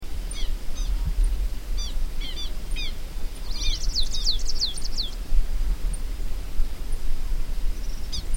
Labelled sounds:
Stripe-tailed Yellow Finch (Sicalis citrina)
- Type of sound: song
- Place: Campo Grande, Itaiópolis, Santa Catarina, Brazil
- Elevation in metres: 908
- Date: 2009-02-20